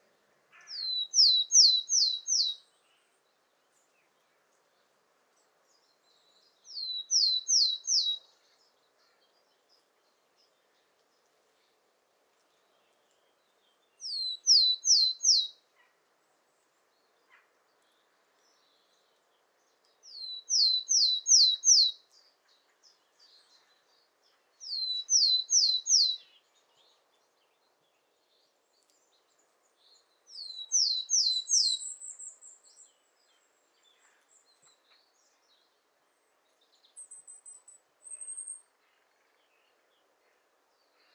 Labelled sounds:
Willow Tit (Poecile montanus)
- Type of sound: song
- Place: Grande-Rivière Château, Jura, Bourgogne-Franche-Comté, France
- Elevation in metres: 900
- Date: 2021-04-02 07:30